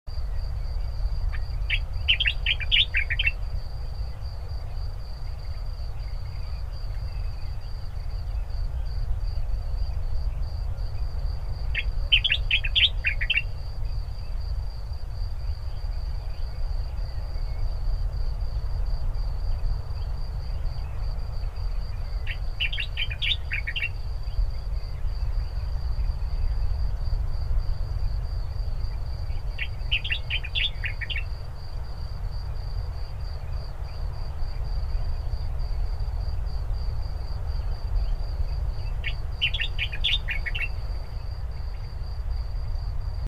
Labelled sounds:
Common Bulbul (Pycnonotus barbatus)
- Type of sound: song
- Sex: male
- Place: sidi moussa-oualidia, el jadida, marruecos, Morocco
- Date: 2017-06-23
- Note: Grabado en un mosaico de cultivos tradicionales de regadío donde se emplean pocos pesticidas. En el lugar se mezclan parcelas de cereal, diversas verduras y alfalfa con lindes de caña y ricino separando los diversos terrenos